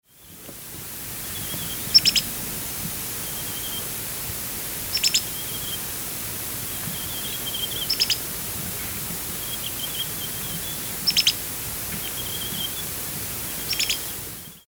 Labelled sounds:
Streak-headed Antbird (Drymophila striaticeps)
- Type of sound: call
- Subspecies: striaticeps
- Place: Napo: 'Cabañas San Isidro', 1-2 km SW Cosanga, Ecuador
- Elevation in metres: 2100
- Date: 1995-07-09 08:40